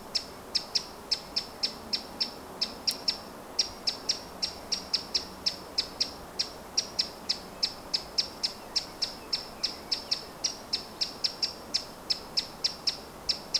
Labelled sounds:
Eurasian Wren (Troglodytes troglodytes)
- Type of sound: alarm call